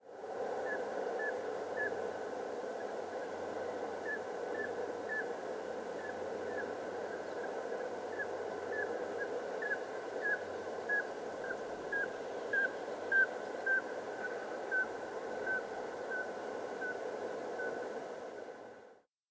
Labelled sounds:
Common Scoter (Melanitta nigra)
- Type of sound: nocturnal flight call
- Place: Landsort, Nynäshamn Municipality, Stockholms län, Sweden
- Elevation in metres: 10
- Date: 2021-04-14 02:00